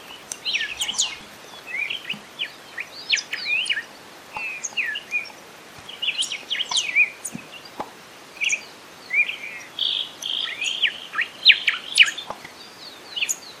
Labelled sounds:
Yellow Cardinal (Gubernatrix cristata)
- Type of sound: song
- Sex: male
- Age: adult
- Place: Parque Estadual do Esphinillo Barra do Quaraí, Brazil
- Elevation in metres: 70
- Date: 2021-11-03 18:25